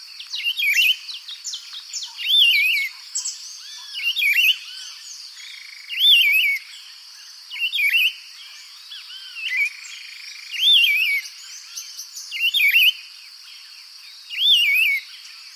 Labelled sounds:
Buff-throated Saltator (Saltator maximus)
- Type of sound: song
- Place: Reserva Ecológica de Guapi Açu (REGUA), RJ, Brazil
- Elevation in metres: 30
- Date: 2015-11-01 06:10